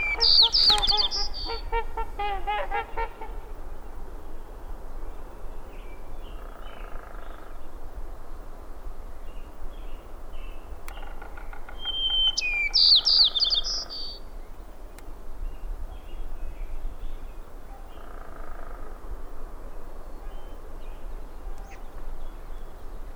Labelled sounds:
White-crowned Sparrow (Zonotrichia leucophrys)
- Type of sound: song